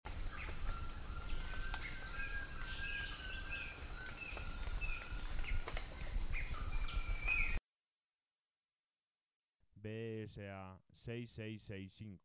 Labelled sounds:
Fasciated Antshrike (Cymbilaimus lineatus)
- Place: PNN Chiribiquete, cunaré- Amú, Colombia
- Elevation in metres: 350
- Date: 2001-01-02